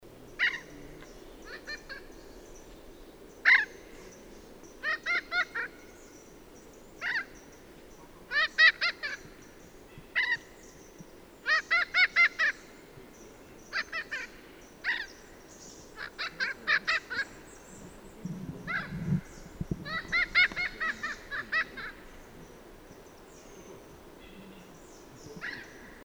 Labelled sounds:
Thick-billed Parrot (Rhynchopsitta pachyrhyncha)
- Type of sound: call
- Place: Cerro Cinco Millas, near Madera, Chihuahua, Mexico
- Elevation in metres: 2500
- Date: 2013-08-10 09:46
- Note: one or two birds in flight high overhead